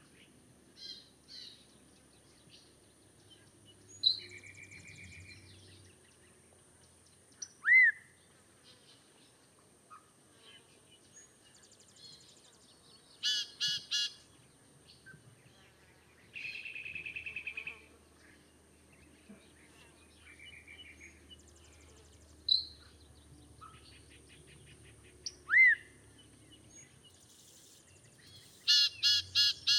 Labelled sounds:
Yellow-breasted Chat (Icteria virens)
- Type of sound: song